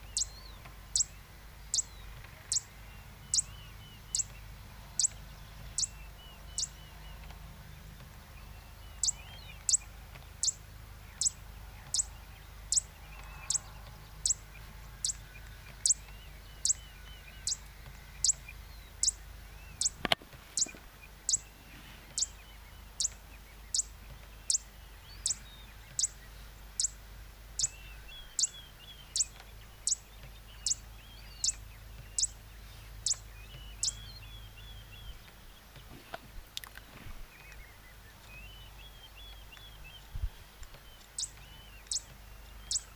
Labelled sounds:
Zitting Cisticola (Cisticola juncidis)